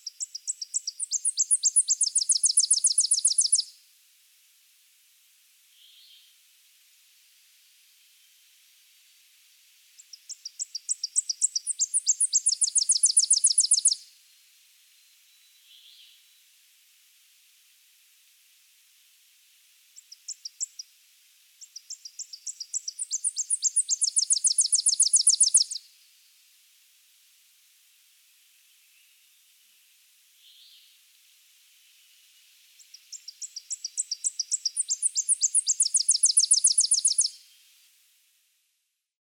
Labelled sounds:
Tennessee Warbler (Leiothlypis peregrina)
- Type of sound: song